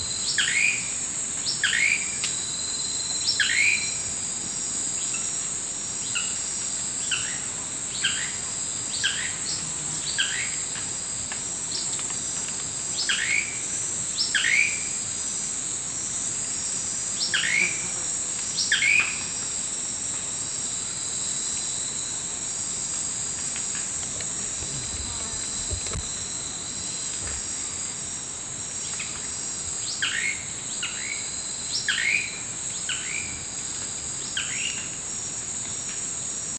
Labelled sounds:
Blue-crowned Manakin (Lepidothrix coronata)
- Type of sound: call